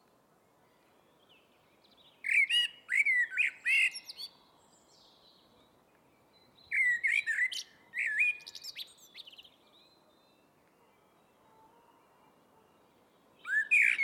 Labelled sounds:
Common Blackbird (Turdus merula)
- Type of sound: song